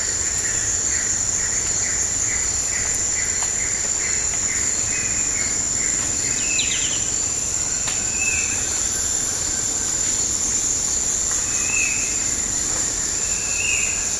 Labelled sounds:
Black-capped Becard (Pachyramphus marginatus)
- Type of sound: call